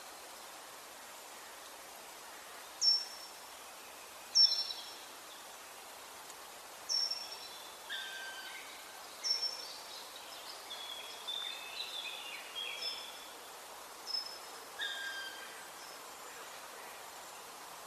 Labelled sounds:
Black Woodpecker (Dryocopus martius)